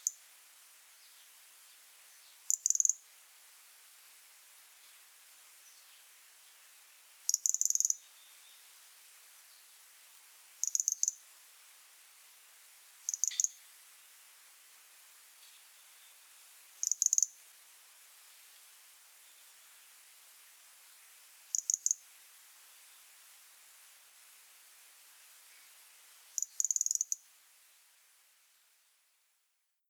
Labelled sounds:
Blue-fronted Redstart (Phoenicurus frontalis)
- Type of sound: call